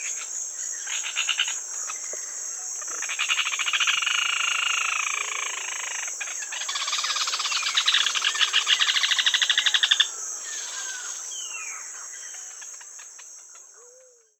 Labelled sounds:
White-bellied Spinetail (Mazaria propinqua)
- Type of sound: song
- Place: El Eden, Orellana, Orellana, Ecuador
- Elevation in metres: 220
- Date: 2022-01-27 07:30